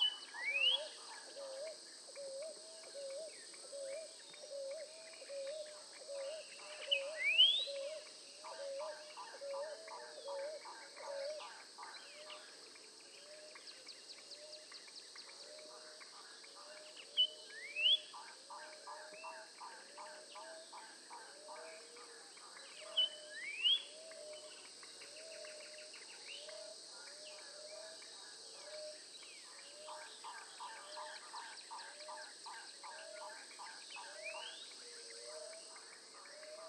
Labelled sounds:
Common Ground Dove (Columbina passerina)
- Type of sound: song